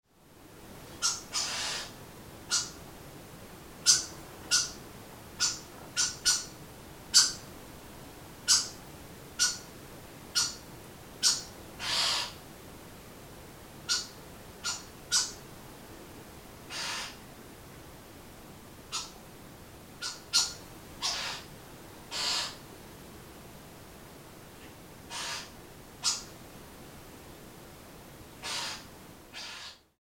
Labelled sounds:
Common Starling (Sturnus vulgaris)
- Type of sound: alarm call
- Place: Wipstrik, Zwolle, Overijssel, Netherlands
- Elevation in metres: 5
- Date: 2014-05-31 09:00